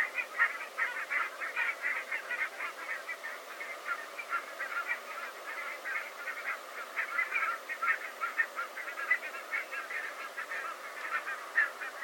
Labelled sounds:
Barnacle Goose (Branta leucopsis)